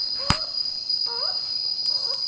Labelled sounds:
Negros Scops Owl (Otus nigrorum)
- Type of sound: call
- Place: North West Panay Peninsula Panay, Philippines
- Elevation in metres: 650
- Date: 2017-03-20 20:00